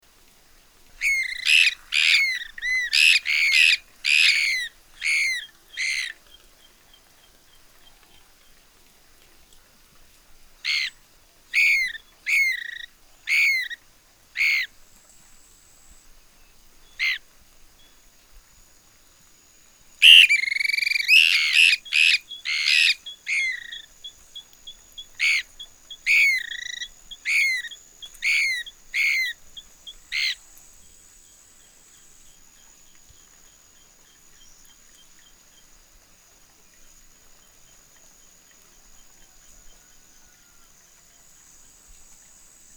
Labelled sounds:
Swainson's Flycatcher (Myiarchus swainsoni)
- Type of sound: call
- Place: Mitu, Vaupes, Colombia
- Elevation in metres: 190
- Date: 2011-06-08 12:00
- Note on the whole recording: calls from a pair of birds in response to playback of XC81408